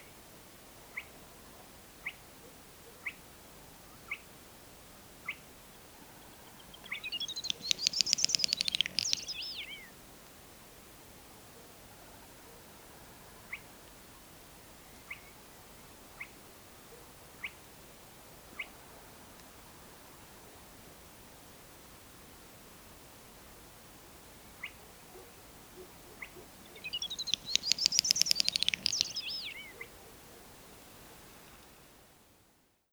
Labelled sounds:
Great Snipe (Gallinago media)
- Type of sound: song